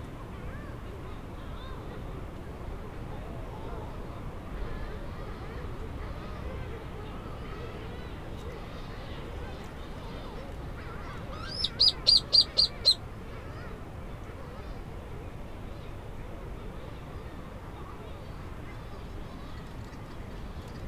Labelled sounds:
Black-winged Petrel (Pterodroma nigripennis)
- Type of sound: call